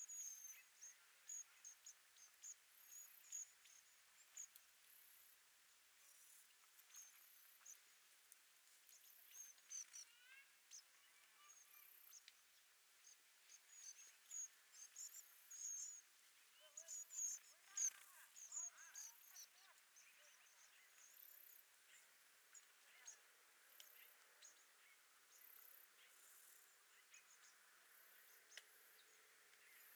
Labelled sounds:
White-browed Tit-warbler (Leptopoecile sophiae)